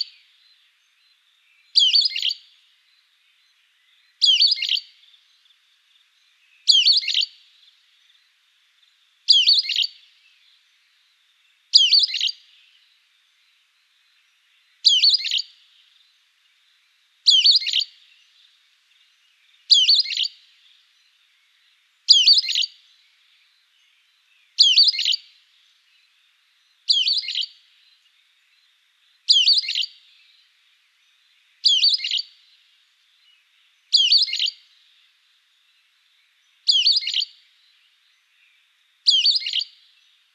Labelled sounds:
Sulphur-bellied Flycatcher (Myiodynastes luteiventris)
- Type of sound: dawn song